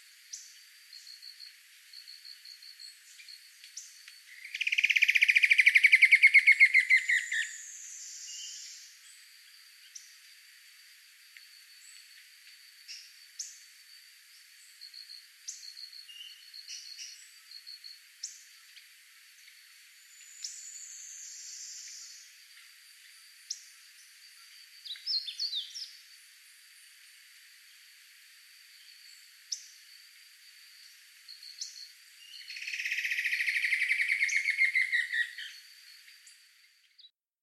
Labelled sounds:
Plain-brown Woodcreeper (Dendrocincla fuliginosa)
- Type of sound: song